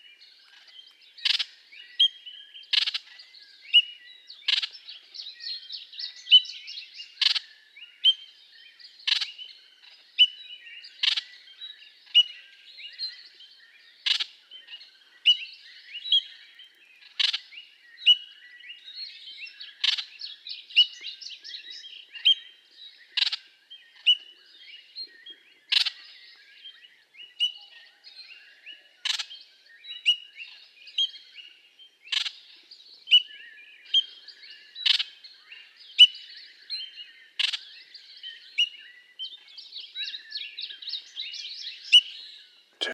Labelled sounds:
Varied Bunting (Passerina versicolor)
- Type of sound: song